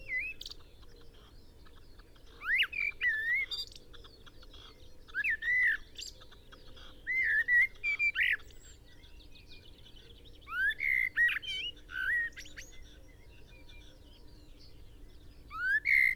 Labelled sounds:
Common Blackbird (Turdus merula)
- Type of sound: song
- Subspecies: merula
- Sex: male
- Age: adult
- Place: Ryedale District (near Helperthorpe), North Yorkshire, England, United Kingdom
- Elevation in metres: 80
- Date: 2022-03-20 08:00